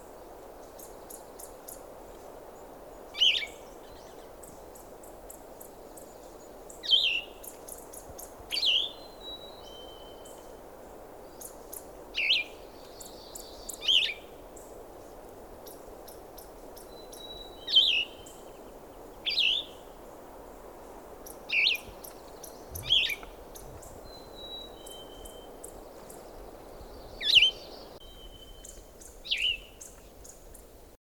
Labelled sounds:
Cassin's Vireo (Vireo cassinii)
- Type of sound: song